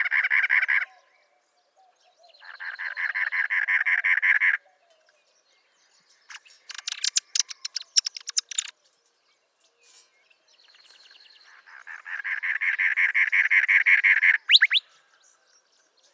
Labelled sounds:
Cactus Wren (Campylorhynchus brunneicapillus)